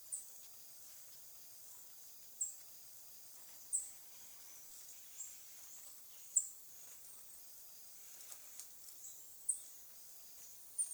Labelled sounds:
Tufted Titmouse (Baeolophus bicolor)
- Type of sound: call